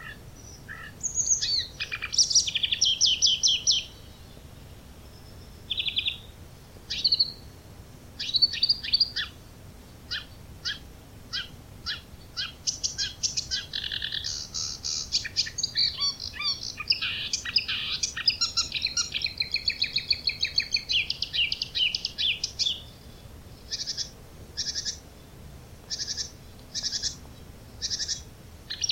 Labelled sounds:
Marsh Warbler (Acrocephalus palustris)
- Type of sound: song